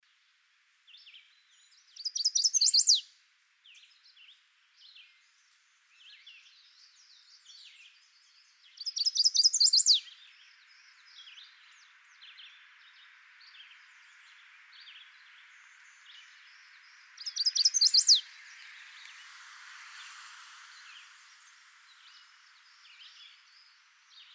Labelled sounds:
Chestnut-sided Warbler (Setophaga pensylvanica)
- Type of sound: song
- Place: S of Old Mine Rd X Millbrook Rd, Delaware Water Gap area, Warren Co., NJ, United States
- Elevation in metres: 130
- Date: 2012-05-13 12:35
- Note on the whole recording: Response to playback from a male perched about 5m up (3m from mic) in small oak at edge of power line cut